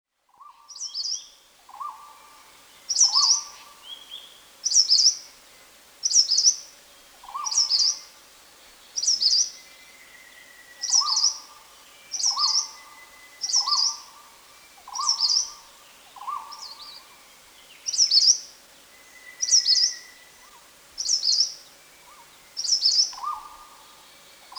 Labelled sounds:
Kloss's Leaf Warbler (Phylloscopus ogilviegranti)
- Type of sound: song
- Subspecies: klossi
- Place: Mount Lang Bian, Vietnam
- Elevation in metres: 2000